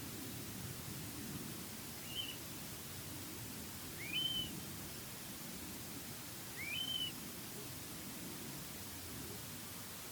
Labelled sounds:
Eurasian Stone-curlew (Burhinus oedicnemus)
- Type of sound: call, flight call, nocturnal flight call
- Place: Monte do Roncanito, Mourão, Évora, Portugal
- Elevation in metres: 150
- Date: 2018-09-02 05:00